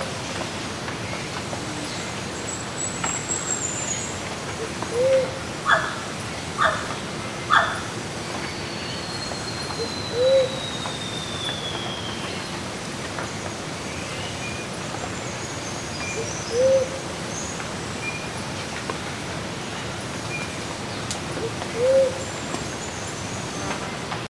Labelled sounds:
White-headed Fruit Dove (Ptilinopus eugeniae)
- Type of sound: song